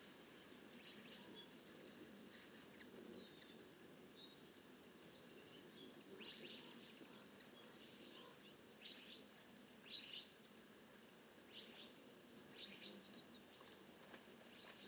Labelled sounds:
Northern Raven (Corvus corax)
- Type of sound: call